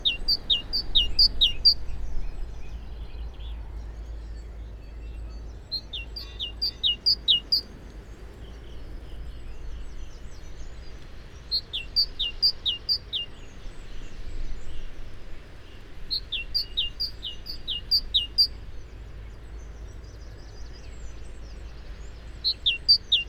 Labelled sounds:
Great Tit (Parus major)
- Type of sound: song
- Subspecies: newtoni
- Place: Ryedale District (near Helperthorpe), North Yorkshire, England, United Kingdom
- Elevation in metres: 80
- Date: 2018-04-17 04:38